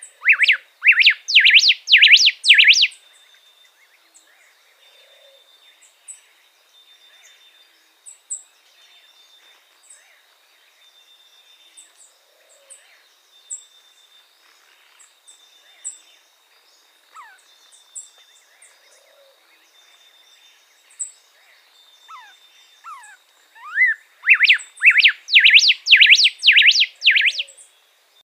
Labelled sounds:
Blue-winged Mountain Tanager (Anisognathus somptuosus)
- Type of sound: song